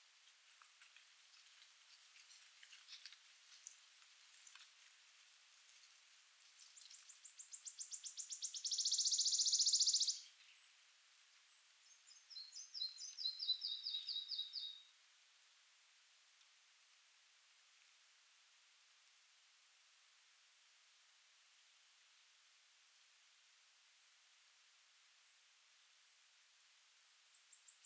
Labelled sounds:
Red-breasted Flycatcher (Ficedula parva)
- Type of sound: song